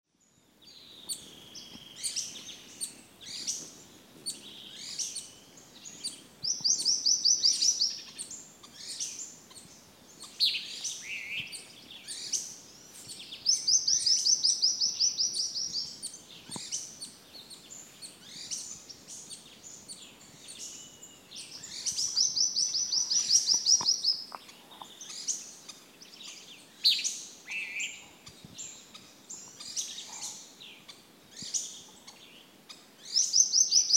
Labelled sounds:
White-browed Gnatcatcher (Polioptila bilineata)
- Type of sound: call, song
- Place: Reserva Natural La Ceiba (Zapotillo - Loja) Cabeza de Toro, Ecuador
- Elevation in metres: 460
- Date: 2014-02-14 07:00